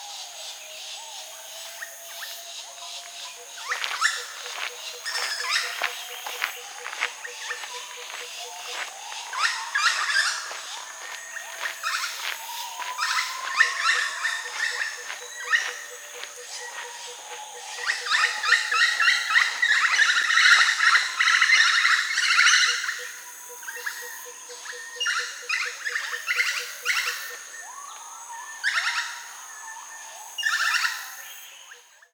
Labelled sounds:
Great Slaty Woodpecker (Mulleripicus pulverulentus)